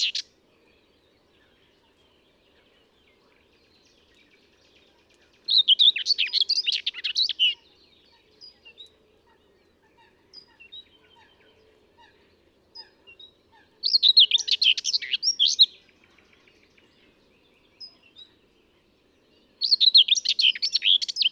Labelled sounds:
Common Whitethroat (Curruca communis)
- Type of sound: song